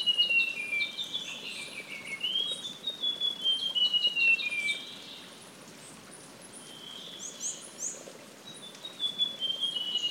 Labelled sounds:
Russet-crowned Warbler (Myiothlypis coronata)
- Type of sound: song